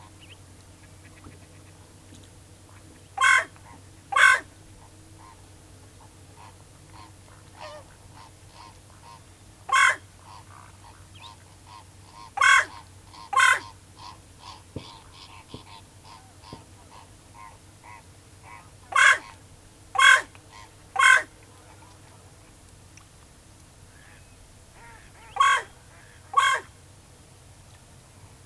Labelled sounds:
Hooded Crow (Corvus cornix)
- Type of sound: call